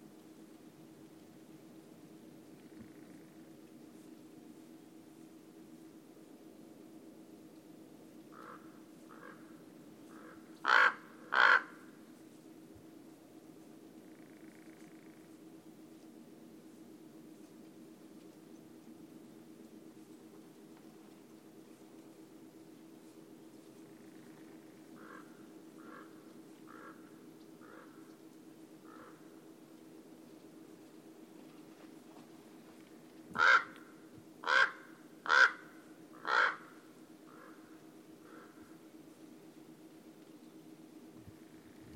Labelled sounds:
Northern Raven (Corvus corax)
- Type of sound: call